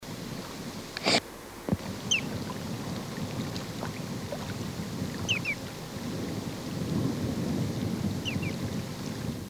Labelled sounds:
Lesser Yellowlegs (Tringa flavipes)
- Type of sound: flight call
- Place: Jujuy: Laguna de Pozuelo, Argentina
- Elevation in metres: 3500
- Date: 1984-01-23